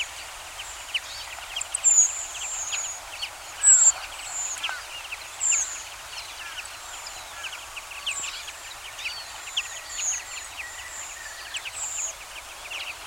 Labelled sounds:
Redwing (Turdus iliacus)